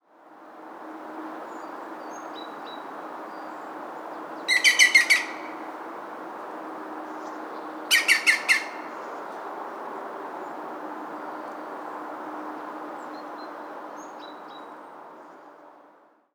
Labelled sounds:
European Green Woodpecker (Picus viridis)
- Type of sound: call
- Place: Gemeinde Schlins (near Schlins), Feldkirch, Vorarlberg, Austria
- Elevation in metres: 550
- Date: 2022-12-20 10:00
- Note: from unattended recording, garden - forest edge: high pass filter 300Hz - 24db, normalized -3db Aufnahme ohne Windschutz vom Balkon aus